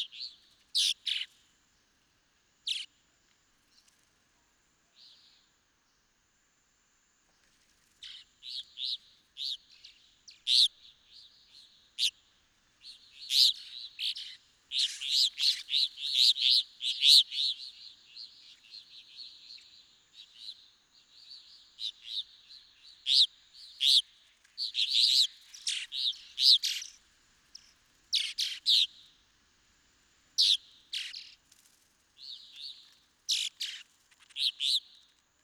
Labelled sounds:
Grey-breasted Martin (Progne chalybea)